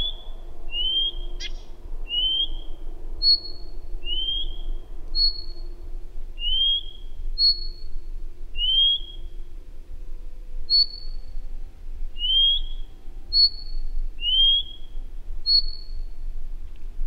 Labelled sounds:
Blyth's Reed Warbler (Acrocephalus dumetorum)
- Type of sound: song